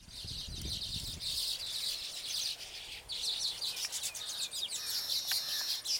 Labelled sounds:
Baya Weaver (Ploceus philippinus)
- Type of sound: call, song
- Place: Anoor, Kanchipuram, Tamil Nadu, India
- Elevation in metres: 30
- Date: 2017-09-18 08:30
- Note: A huge flock of birds were seen on a palmyrah tree, many males actively building nests. Commotions heard when new males flew in from other places